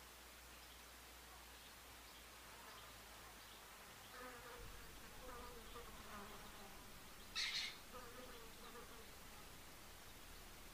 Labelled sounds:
Lesser Kestrel (Falco naumanni)